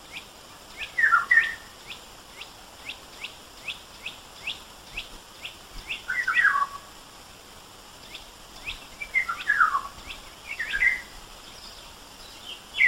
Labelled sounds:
Eurasian Golden Oriole (Oriolus oriolus)
- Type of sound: song